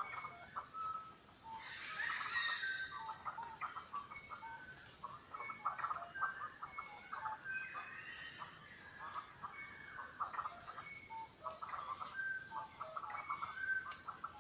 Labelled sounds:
Song Wren (Cyphorhinus phaeocephalus)